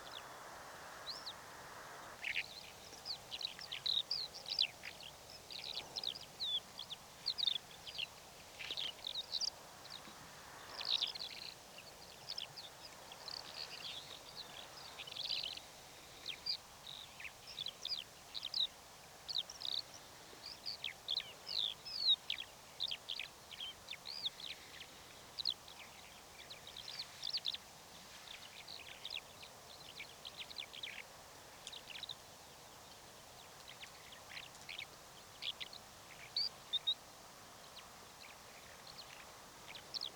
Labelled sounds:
Calandra Lark (Melanocorypha calandra)